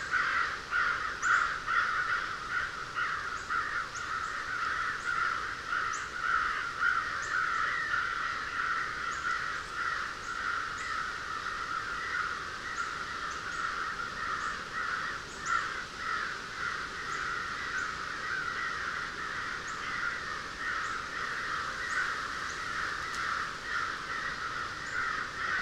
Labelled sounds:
American Crow (Corvus brachyrhynchos)
- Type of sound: call